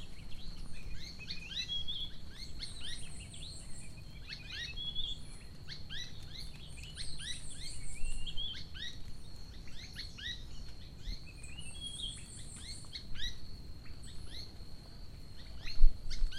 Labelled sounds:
Azara's Spinetail (Synallaxis azarae)
- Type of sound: song